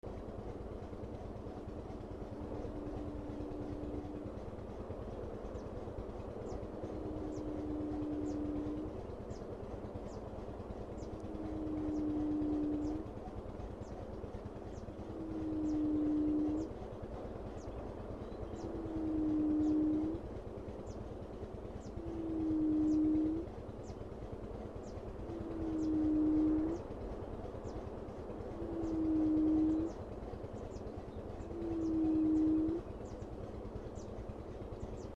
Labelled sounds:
Common Buttonquail (Turnix sylvaticus)
- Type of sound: song
- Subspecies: sylvaticus
- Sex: female
- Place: sidi moussa-oualidia, el jadida, marruecos, Morocco
- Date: 2017-06-21
- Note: Sesión de canto 34 de la que vendremos a llamar hembra primera. En la parcela donde grabé el día 21 de junio se dio la atípica circunstancia de que había dos hembras de torillo cantando a la vez pues sus territorios eran anexos el uno al otro. Ignoro si cuando las poblaciones de esta especie estaban sanas esa situación era o no más frecuente, pero a día de hoy no lo es en absoluto. Coloqué dos grabadoras intentando que cada uno de los aparatos coincidieran cerca del cantadero de cada uno de los ejemplares. La hembra primera se mostraba mucho más activa cantando que la segunda y su voz era más ronca con llamadas más prolongadas. En alguna ocasión se escucha a la otra hembra respondiendo en la lejanía. Por desgracia hay motores de gasolina cercanos que los lugareños utilizan para accionar bombas de agua con las que regar sus parcelas de cultivo, pero el audio tiene el suficiente interés ornitológico como para subirlo a la web aun con un fuerte filtraje el cual, por otra parte, no parece afectar al canto demasiado debido a su concreto rango de frecuencia sonora. El torillo andaluz tiene una interesante inversión en los papeles sexuales poco frecuente en las aves, ya que la hembra, que es más colorida y casi un tercio mayor que el macho, canta y defiende el territorio mientras que él es quien incuba y cuida de los polluelos